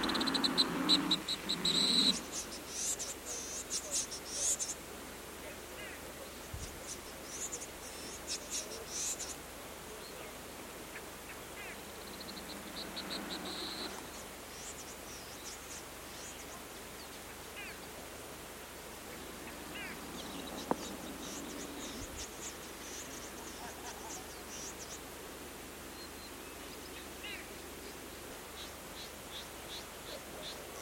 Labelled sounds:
Pin-tailed Snipe (Gallinago stenura)
- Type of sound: song